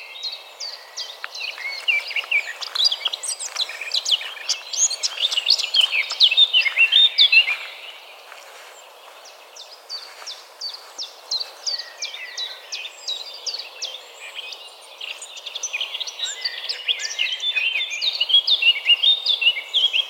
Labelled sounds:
Eurasian Blackcap (Sylvia atricapilla)
- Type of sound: song